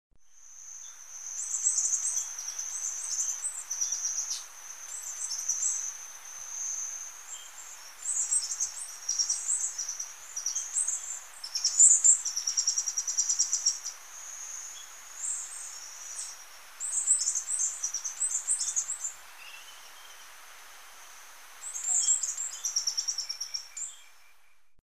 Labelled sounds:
Andean Emerald (Uranomitra franciae)
- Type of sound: call
- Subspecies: viridiceps
- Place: Pichincha: Mindo area, Ecuador
- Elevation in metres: 1400